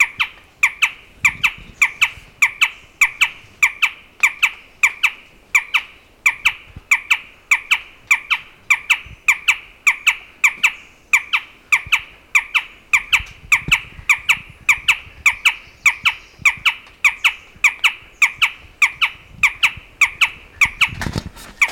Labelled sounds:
Rufous-vented Tapaculo (Scytalopus femoralis)